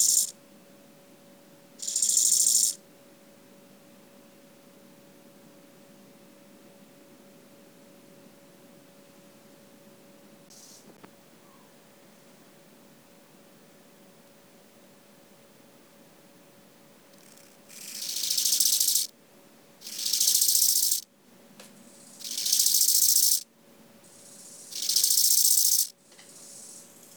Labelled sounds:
Eisentraut's Bow-winged Grasshopper (Chorthippus eisentrauti)
- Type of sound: calling song